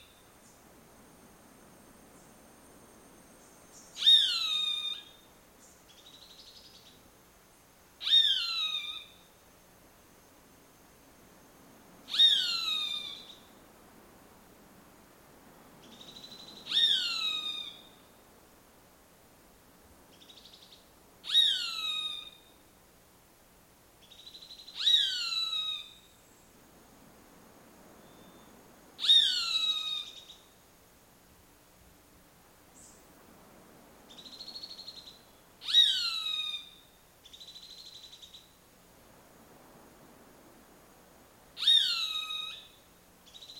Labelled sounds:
Roadside Hawk (Rupornis magnirostris)
- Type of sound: song